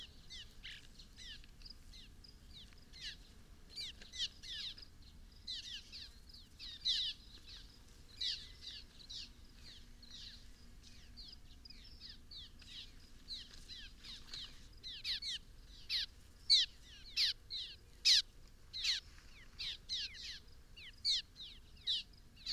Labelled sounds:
American Cliff Swallow (Petrochelidon pyrrhonota)
- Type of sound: flight call
- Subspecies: melanogaster
- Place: Topolobampo, Ahome, Sinaloa, Mexico
- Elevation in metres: 0
- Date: 2019-07-12 07:00